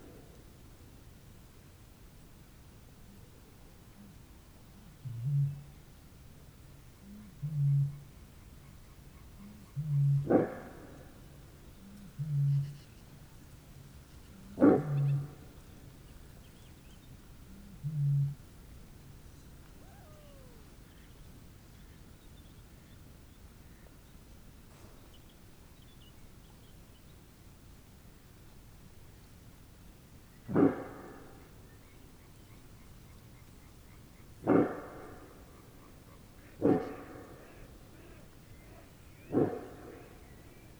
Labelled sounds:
Eurasian Bittern (Botaurus stellaris)
- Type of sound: song
- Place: Sainte-Gemme, Indre, Centre-Val de Loire, France
- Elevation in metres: 100
- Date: 2021-04-15 21:17
- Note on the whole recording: Zoom H6 - Sennheiser ME67